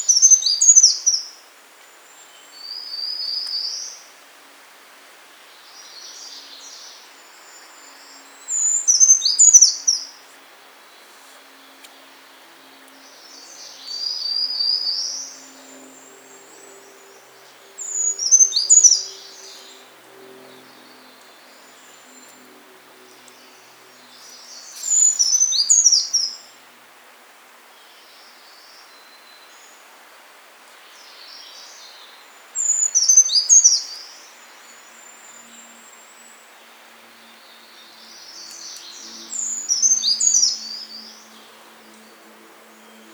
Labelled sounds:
Brown Creeper (Certhia americana)
- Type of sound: song